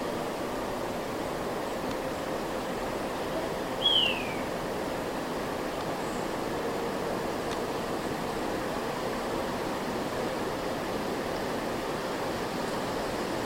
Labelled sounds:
Shining Bronze Cuckoo (Chrysococcyx lucidus)
- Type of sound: call
- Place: Topaz, Tablelands Regional, Queensland, Australia
- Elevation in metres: 750
- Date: 2020-07-30 14:00
- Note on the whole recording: Calling well by the house, one call every 15 seconds or so with about 7 in this series, of which i got just 3 by the time I was ready!